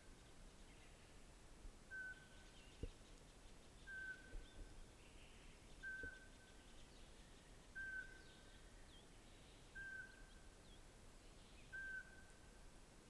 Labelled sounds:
Eurasian Pygmy Owl (Glaucidium passerinum)
- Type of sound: song